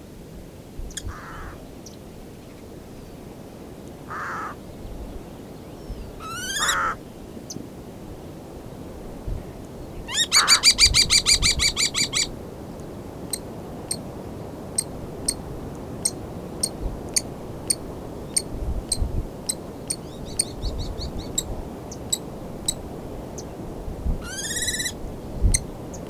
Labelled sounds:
Common Kestrel (Falco tinnunculus)